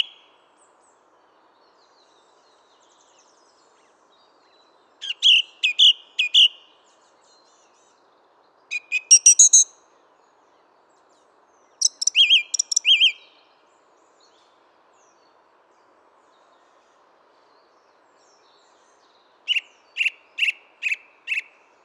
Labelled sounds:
Song Thrush (Turdus philomelos)
- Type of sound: song